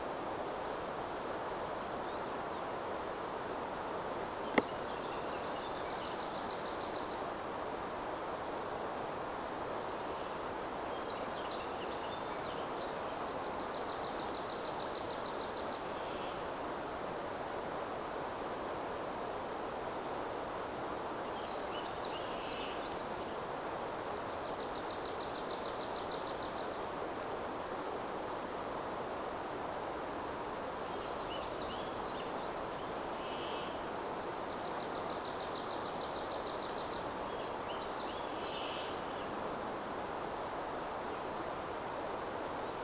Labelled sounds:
Arctic Warbler (Phylloscopus borealis)
- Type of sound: song